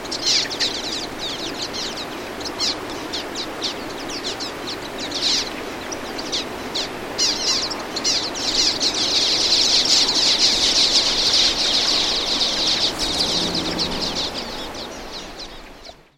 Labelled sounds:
Common Waxbill (Estrilda astrild)